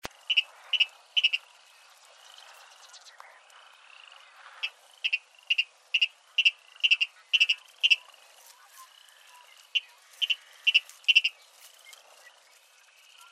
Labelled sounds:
Virginia Rail (Rallus limicola)
- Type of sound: song
- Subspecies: limicola
- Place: Lower Latham Reservoir, Weld Co., Colorado, United States
- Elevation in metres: 1430
- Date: 2010-04-19 18:25
- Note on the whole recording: Response to playback from a bird in Typhus marsh without any fresh spring growth. Some wind